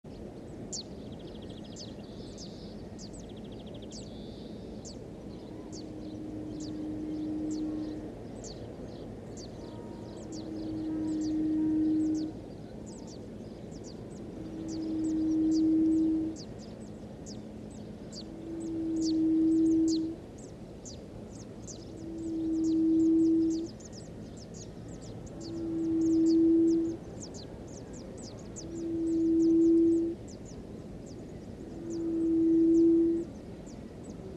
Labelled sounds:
Common Buttonquail (Turnix sylvaticus)
- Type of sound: song
- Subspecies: sylvaticus
- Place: sidi moussa-oualidia, el jadida, marruecos, Morocco
- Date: 2017-06-22